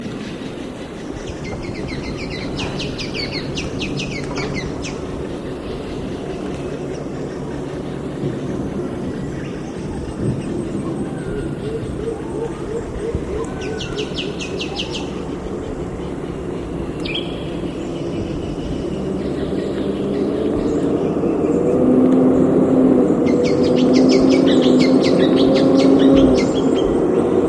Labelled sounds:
Brown-backed Honeyeater (Ramsayornis modestus)
- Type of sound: song
- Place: Amamapare, Freeport, Papua, Indonesia
- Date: 2002-04-19 07:30